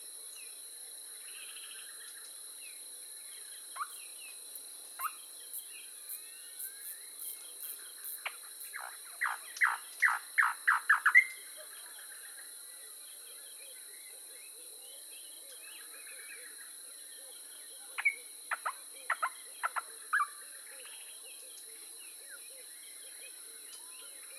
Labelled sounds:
Western Nicator (Nicator chloris)
- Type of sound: song